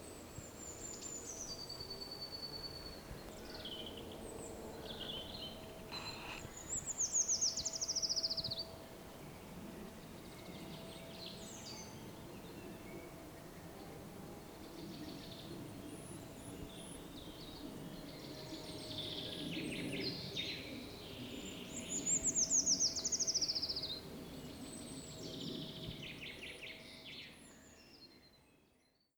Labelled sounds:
Eurasian Treecreeper (Certhia familiaris)
- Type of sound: song